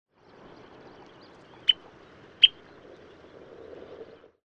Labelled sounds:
White-fronted Plover (Charadrius marginatus)
- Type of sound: call